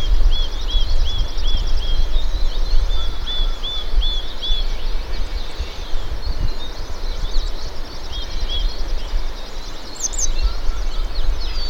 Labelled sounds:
Grey Wagtail (Motacilla cinerea)
- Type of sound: song? (male)